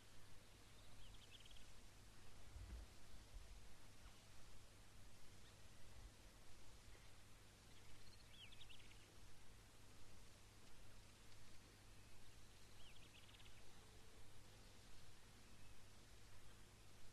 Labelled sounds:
White-tailed Shrike-Tyrant (Agriornis albicauda)
- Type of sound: call